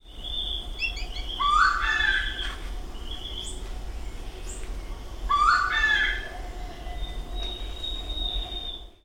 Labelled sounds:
Scaly-breasted Woodpecker (Celeus grammicus)
- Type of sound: call, song
- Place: Manacapuru, Amazonas, Brazil
- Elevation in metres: 40
- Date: 2016-11-06 09:00
- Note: Tall and lush Terra firme, the bird appeared on mid-level